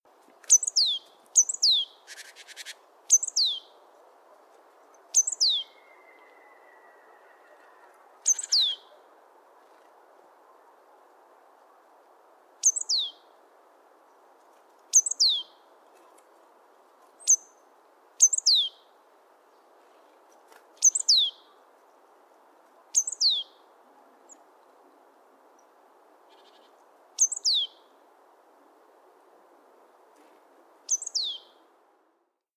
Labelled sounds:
Great Tit (Parus major)
- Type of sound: call
- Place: Corcelles-Cormondrèche, Boudry, Canton of Neuchâtel, Switzerland
- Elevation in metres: 700
- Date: 2018-01-25 10:00